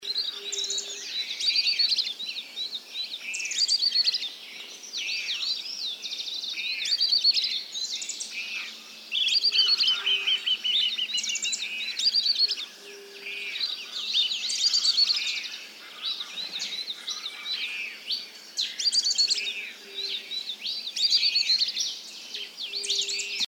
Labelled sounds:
White-bellied Tyrannulet (Serpophaga munda)
- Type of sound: song?
- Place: 3km southeast of Palomitas, Salta, Argentina
- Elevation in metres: 900
- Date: 2006-12-12 06:24